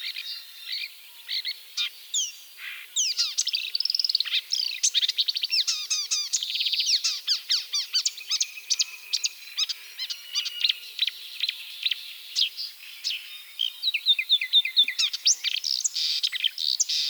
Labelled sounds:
Marsh Warbler (Acrocephalus palustris)
- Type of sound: song